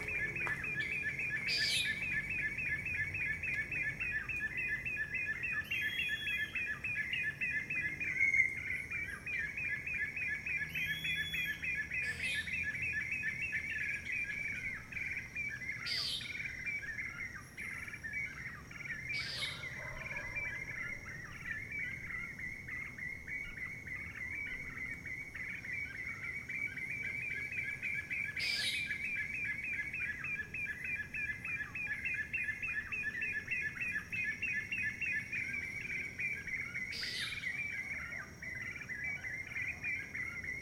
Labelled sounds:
Common Nighthawk (Chordeiles minor)
- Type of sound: call
- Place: Alta Floresta Eventos - Av. Samambaia Campus UFGO., Brazil
- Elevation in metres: 800
- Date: 2018-02-12 06:30
- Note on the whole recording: Anoitecendo - Estudio Alta Floresta - Mata Alta do Samambaia, Campus UFGo - Individuo pousado em um galho horizontal, preparando para alçar voo noturno - Dezenas de individuos volteando pelo céu quase escuro se alimentando de insetos crepusculários